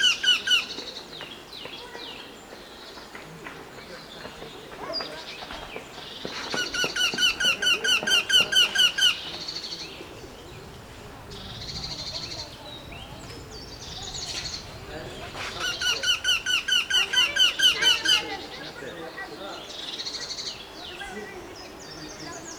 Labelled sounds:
Eurasian Wryneck (Jynx torquilla)
- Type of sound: song